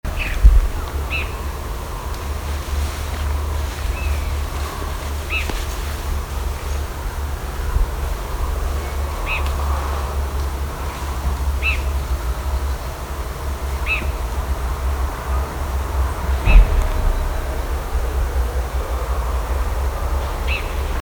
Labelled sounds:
Red-backed Shrike (Lanius collurio)
- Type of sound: call
- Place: Savigny-lès-Beaune, Côte-d'Or, Bourgogne Franche-Comté, France
- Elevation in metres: 260
- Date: 2017-07-26 10:00
- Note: Recorded at the side of a field on a fence wire then a tree. Only a quick glance through the binocs looked like a Muscicapidae. It sounds like an american Acadian Flycatcher only shifted to much lower frequency. Listened to spotted FC but frequency is way to low in unknown bird. Also listened to whitethroats, blackcaps, and icterine, melodious warblers. I'm stumped. Any help would be appreciated. Gary